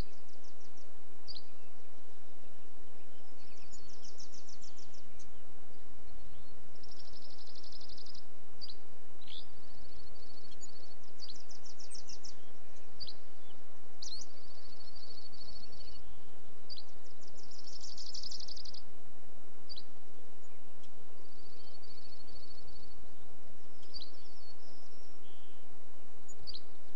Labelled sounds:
American Dusky Flycatcher (Empidonax oberholseri)
- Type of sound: song